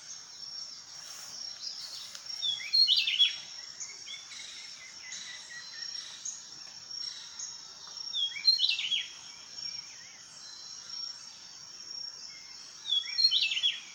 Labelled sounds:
Rufous-breasted Wren (Pheugopedius rutilus)
- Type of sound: song